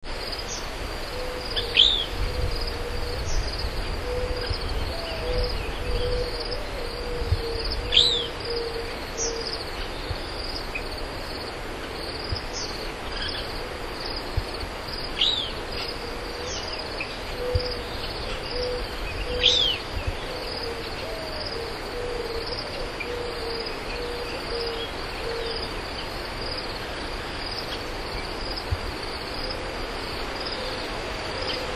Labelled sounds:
Couch's Kingbird (Tyrannus couchii)
- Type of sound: call, song
- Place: Boone's Draw, Roosevelt Co. New Mexico, United States
- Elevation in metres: 1300
- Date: 2016-05-21 06:30
- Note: Documentation of vagrant